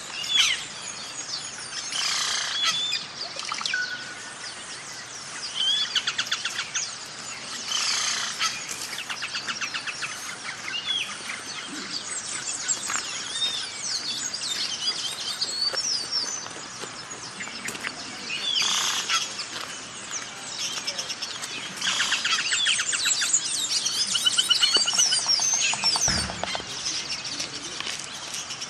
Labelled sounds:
Yellow-rumped Cacique (Cacicus cela)